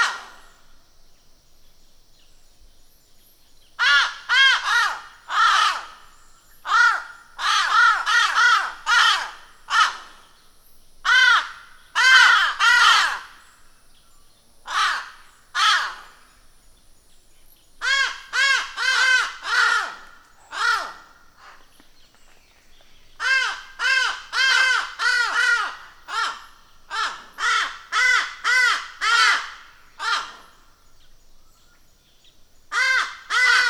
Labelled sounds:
White-billed Crow (Corvus woodfordi)
- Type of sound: call